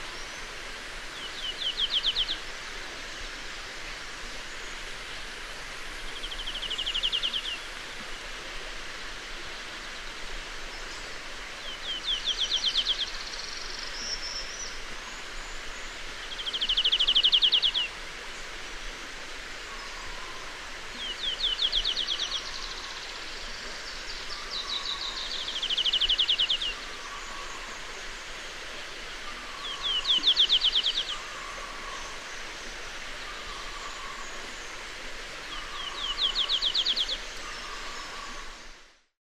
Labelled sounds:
Rand's Warbler (Randia pseudozosterops)
- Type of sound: song